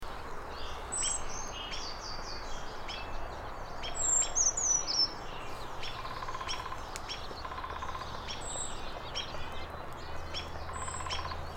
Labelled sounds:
Brown Creeper (Certhia americana)
- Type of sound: song
- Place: Swan Lake, Victoria, Vancouver Island, BC, Canada
- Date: 2013-03-29 08:55